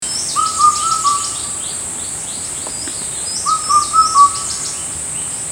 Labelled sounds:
Indian Cuckoo (Cuculus micropterus)
- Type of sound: call
- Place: Yeoor hills, Thane, Maharashtra, India
- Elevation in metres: 150
- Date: 2016-07-09 10:27